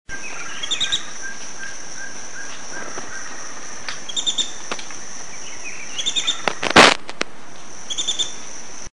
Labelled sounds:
Ferruginous Pygmy Owl (Glaucidium brasilianum)
- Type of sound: answer to play-back
- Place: Guadalupe, state of Piauí, Brazil
- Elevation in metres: 50
- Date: 2005-03-01 08:00
- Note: two individuals. Cerrado habitat